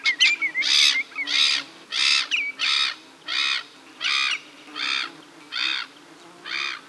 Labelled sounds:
Black-headed Gull (Chroicocephalus ridibundus)
- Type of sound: call
- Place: Gorod Yakutsk, Sakha (Yakutiya) Republits, Russian Federation
- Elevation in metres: 160
- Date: 2017-07-02 14:00